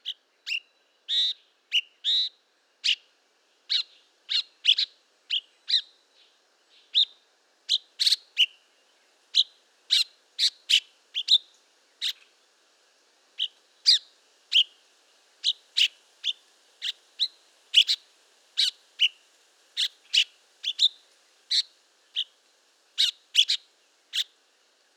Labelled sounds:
Chestnut Bulbul (Hemixos castanonotus)
- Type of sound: song